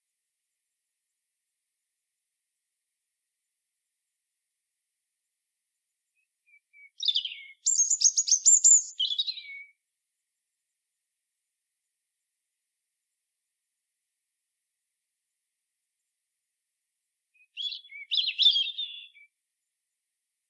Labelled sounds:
European Robin (Erithacus rubecula)
- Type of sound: song